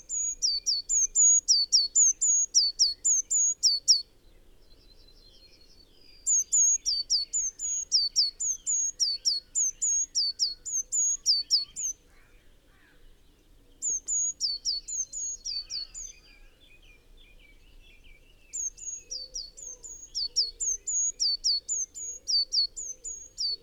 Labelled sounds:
Eurasian Blue Tit (Cyanistes caeruleus)
- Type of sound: call